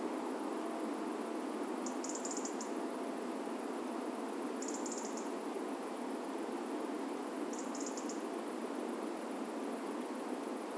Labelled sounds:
European Robin (Erithacus rubecula)
- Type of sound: call